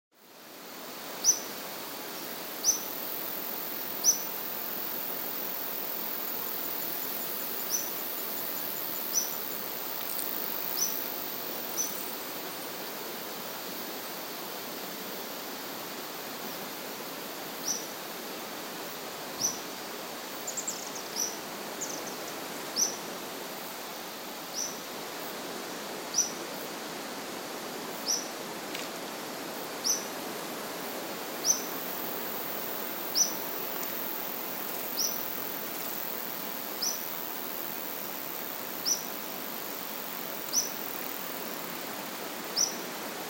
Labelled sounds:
Yellow-olive Flatbill (Tolmomyias sulphurescens)
- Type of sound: call
- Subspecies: peruvianus
- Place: ACM Riberas del Zamora, Limón Indanza, Morona Santiago, Ecuador
- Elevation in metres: 650
- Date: 2014-03-21 10:00